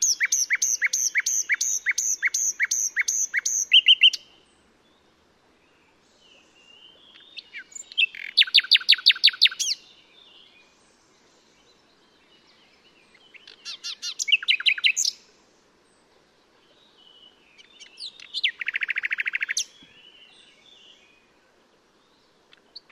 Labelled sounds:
Common Nightingale (Luscinia megarhynchos)
- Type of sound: song